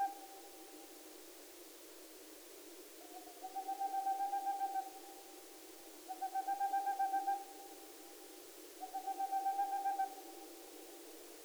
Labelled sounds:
Boreal Owl (Aegolius funereus)
- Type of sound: song